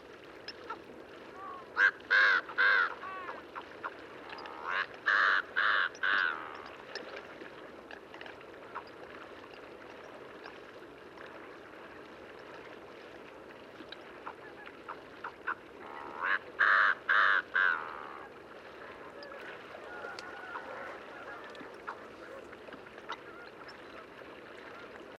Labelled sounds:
Slender-billed Gull (Chroicocephalus genei)
- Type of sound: call